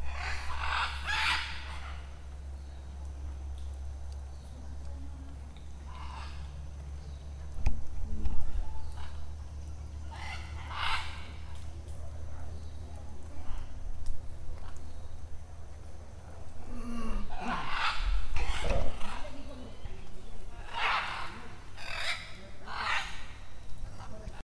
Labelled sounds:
Scarlet Macaw (Ara macao)
- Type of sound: call